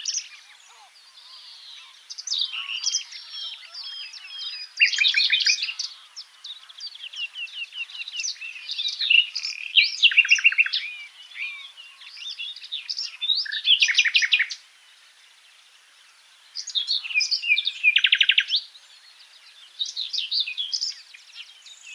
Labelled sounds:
Common Nightingale (Luscinia megarhynchos)
- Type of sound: song